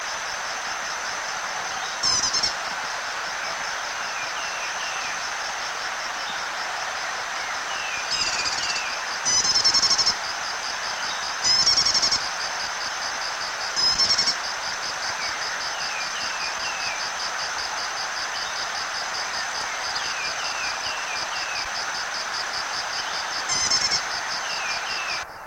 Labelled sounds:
Dark-necked Tailorbird (Orthotomus atrogularis)
- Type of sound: call
- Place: Sabah; Danum Valley, Malaysia